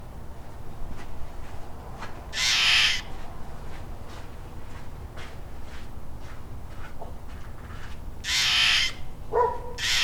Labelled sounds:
Steller's Jay (Cyanocitta stelleri)
- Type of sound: call
- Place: Sanitas Valley, Boulder, Boulder County, Colorado, United States
- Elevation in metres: 1800
- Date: 2013-03-28 08:20
- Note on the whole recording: Raspy complaint calls, with occasional dog barking (at me). Habitat is foothill ponderosa pine woodland